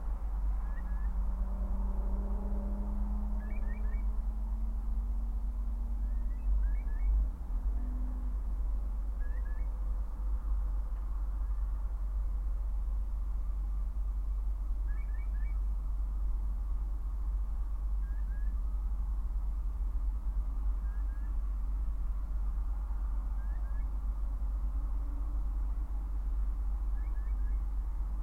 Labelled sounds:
Eurasian Curlew (Numenius arquata)
- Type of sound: nocturnal flight call
- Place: Great Britain, North Yorkshire, England, United Kingdom
- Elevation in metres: 30
- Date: 2021-07-17 01:00